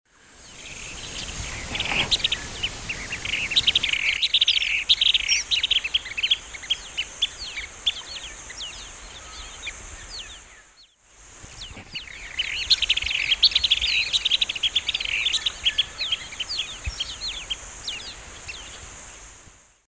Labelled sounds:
Collared Plover (Charadrius collaris)
- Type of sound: call
- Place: Orellana: river island at Añangu, Ecuador
- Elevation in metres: 220
- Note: Moore et al. 2013: Bird Sounds of Ecuador DVD 2 territorial birds. Edited